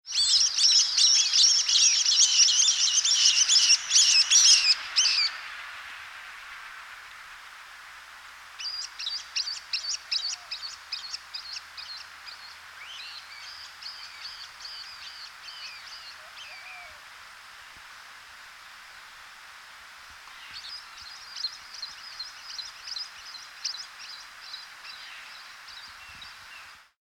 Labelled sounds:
White-collared Swift (Streptoprocne zonaris)
- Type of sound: call
- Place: Bosque Bremen, Quindio, Colombia
- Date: 2010-01-02 16:00